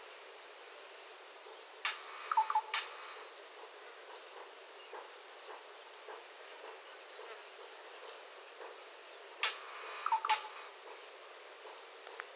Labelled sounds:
Slate-colored Boubou (Laniarius funebris)
- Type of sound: call, duet, song
- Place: Tsavo N. Park (near Voi), Tsavo N. Park, Taita-Taveta County, Kenya
- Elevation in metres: 550
- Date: 2022-04-20 12:00